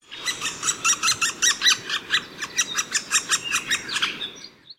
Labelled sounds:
White-backed Woodpecker (Dendrocopos leucotos)
- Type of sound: alarm call
- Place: Biebrza East, Mońki County, Podlaskie Voivodeship, Poland
- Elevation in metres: 110
- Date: 2011-05-25 07:00